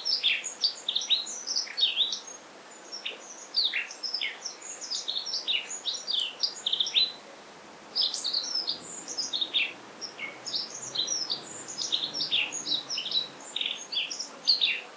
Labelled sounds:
Dunnock (Prunella modularis)